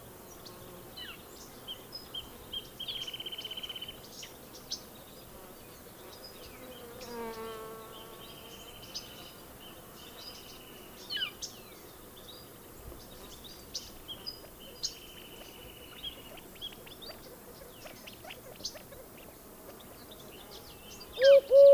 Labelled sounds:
Eurasian Collared Dove (Streptopelia decaocto)
- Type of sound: song